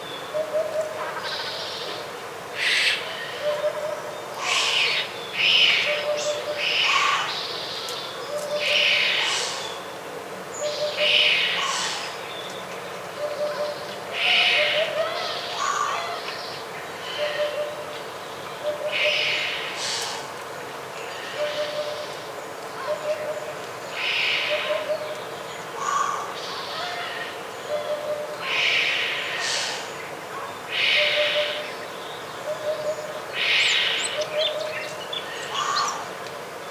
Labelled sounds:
Eurasian Hoopoe (Upupa epops)
- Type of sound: alarm call, call, song
- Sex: male
- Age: adult
- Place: Montpellier, Hérault, Occitanie, France
- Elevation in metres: 40
- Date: 2023-04-08 07:49